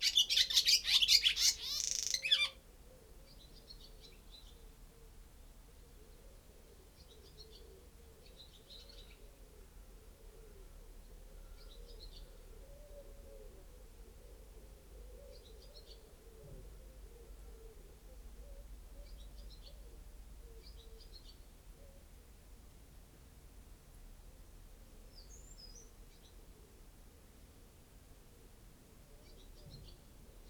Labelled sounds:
Barn Swallow (Hirundo rustica)
- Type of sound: song